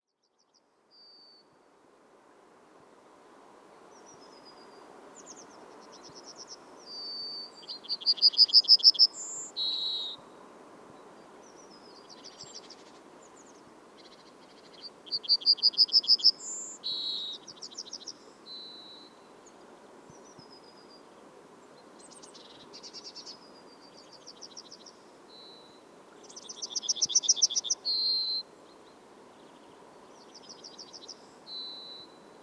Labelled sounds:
Yellowhammer (Emberiza citrinella)
- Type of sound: song
- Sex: male
- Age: adult
- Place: Landsort, Nynäshamn Municipality, Stockholms län, Sweden
- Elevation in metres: 10
- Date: 2023-03-19 12:00
- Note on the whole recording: Adult male on breeding territory